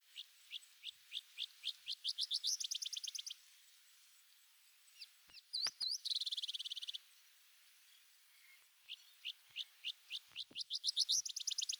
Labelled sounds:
Singing Bush Lark (Mirafra cantillans)
- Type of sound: song
- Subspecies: chadensis
- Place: Lac Rose, Rufisque, Senegal
- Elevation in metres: 2
- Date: 2015-08-08 18:30